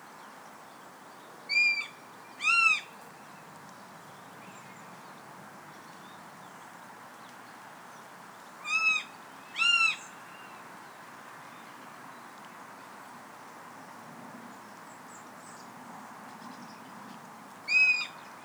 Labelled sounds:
Common Buzzard (Buteo buteo)
- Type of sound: call
- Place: near Hessay, York, England, United Kingdom
- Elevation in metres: 20
- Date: 2023-10-29 13:30